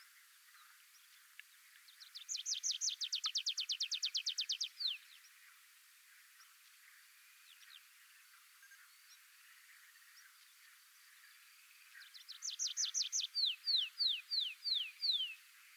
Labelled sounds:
Tree Pipit (Anthus trivialis)
- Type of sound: song